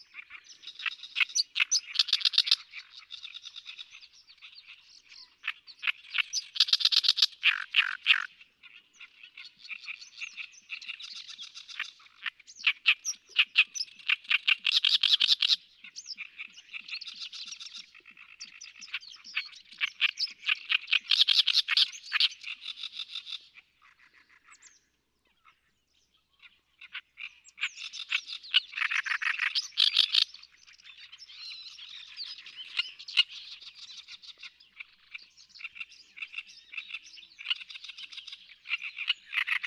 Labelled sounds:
Oriental Reed Warbler (Acrocephalus orientalis)
- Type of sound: song